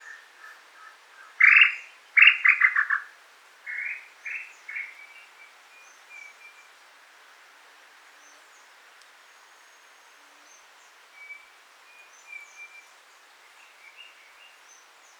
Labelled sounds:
Tataupa Tinamou (Crypturellus tataupa)
- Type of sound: call
- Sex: female, male
- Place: Marília, Marília, São Paulo, Brazil
- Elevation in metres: 480
- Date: 2018-09-06 10:30
- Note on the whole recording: Problably a couple